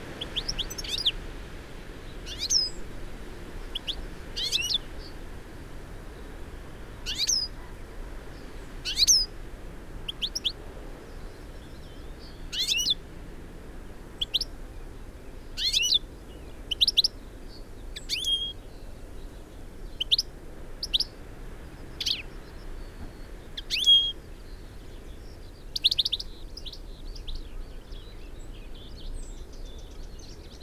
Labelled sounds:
European Goldfinch (Carduelis carduelis)
- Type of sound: call